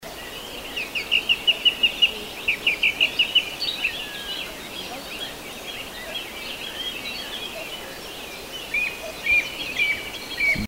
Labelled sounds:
Song Thrush (Turdus philomelos)
- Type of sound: song
- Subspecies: philomelos
- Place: Domaine du Rey, Lignairolles, France
- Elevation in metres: 300
- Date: 2011-05-09
- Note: Singing from an exposed snag next to a regrowth clear cut